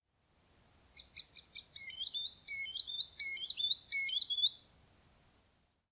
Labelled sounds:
Green Sandpiper (Tringa ochropus)
- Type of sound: song
- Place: Skärjavan, Rönnholm, Nordmaling Municipality, Västerbottens län, Sweden
- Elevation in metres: 10
- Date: 2020-05-05 20:00